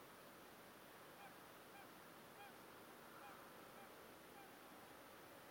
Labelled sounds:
Eurasian Coot (Fulica atra)
- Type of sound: nocturnal flight call
- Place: Écretteville-lès-Baons, Seine-Maritime, Normandie, France
- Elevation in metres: 130
- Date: 2020-04-26 22:00